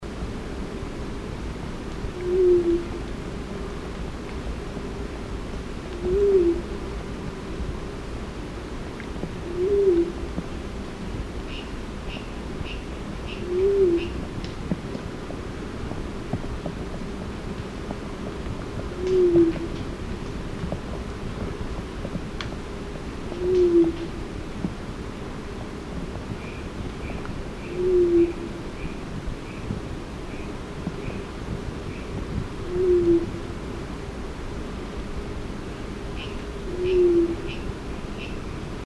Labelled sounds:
White-throated Quail-Dove (Zentrygon frenata)
- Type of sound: song
- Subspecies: bourcieri
- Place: Imbabura: 10 km NW Cuellaje, Cord. de Toisan, Ecuador
- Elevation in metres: 3200
- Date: 1991-09-15 8:30